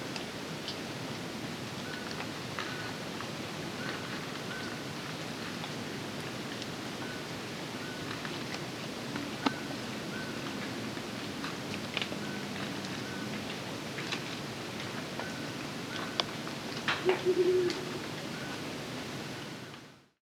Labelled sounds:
Brown Wood Owl (Strix leptogrammica)
- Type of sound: song